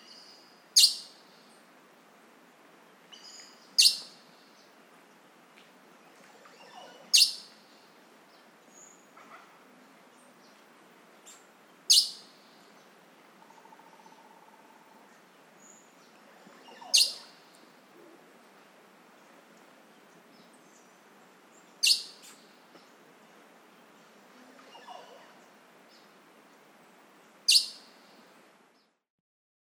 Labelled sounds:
Black-headed Saltator (Saltator atriceps)